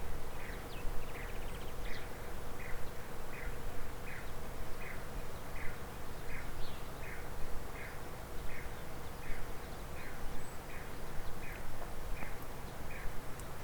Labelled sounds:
Tawny-breasted Tinamou (Nothocercus julius)
- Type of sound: song